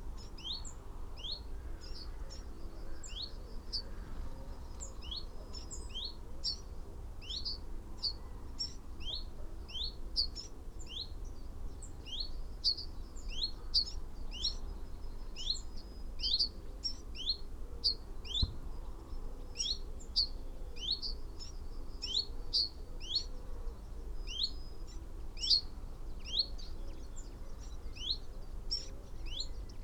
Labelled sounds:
Common Chiffchaff (Phylloscopus collybita)